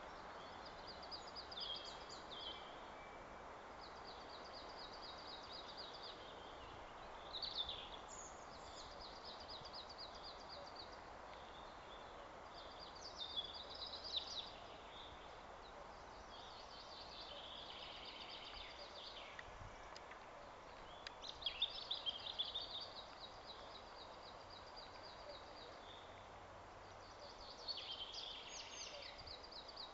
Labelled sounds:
Coal Tit (Periparus ater)
- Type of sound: song